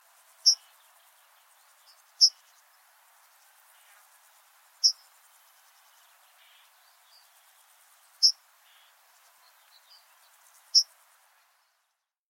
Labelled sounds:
Yellowhammer (Emberiza citrinella)
- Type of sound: call
- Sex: female
- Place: Ins, Switzerland
- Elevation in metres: 440
- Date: 2017-07-05 09:00
- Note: same ind. as XC380182